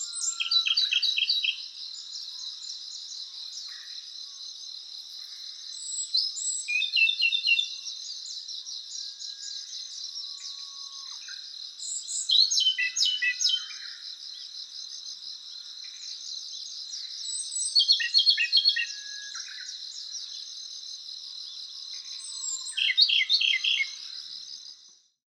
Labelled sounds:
Okinawa Robin (Larvivora namiyei)
- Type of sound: song